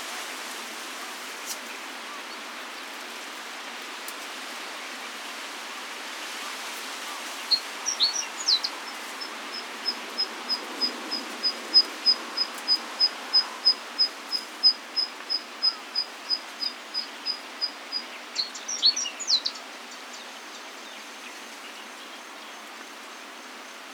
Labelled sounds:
Japanese Reed Bunting (Emberiza yessoensis)
- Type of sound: song